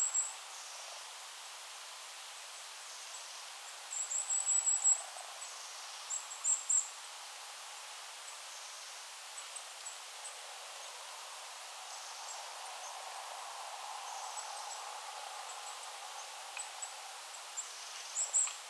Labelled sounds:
Goldcrest (Regulus regulus)